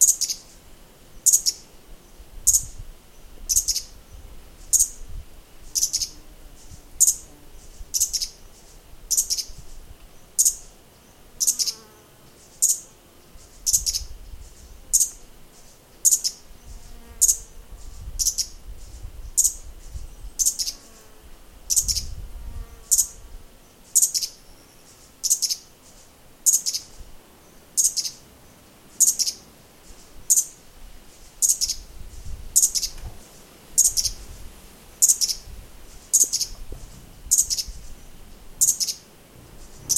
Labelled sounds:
Lesser Violetear (Colibri cyanotus)
- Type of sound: song